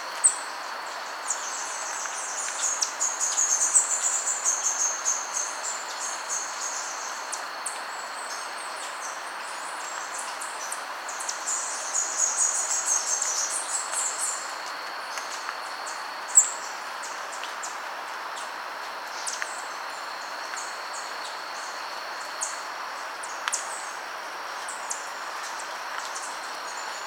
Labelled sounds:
Spotted Tanager (Ixothraupis punctata)
- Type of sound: call